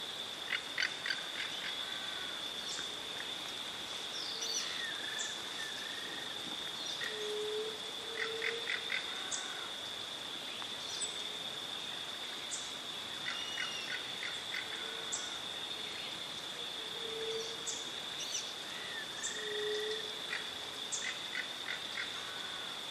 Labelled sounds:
Crested Caracara (Caracara plancus)
- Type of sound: song
- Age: adult
- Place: Taquaral de Goiás, Taquaral de Goiás, Goiás, Brazil
- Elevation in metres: 750
- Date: 2023-08-17 7:52
- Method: in the hand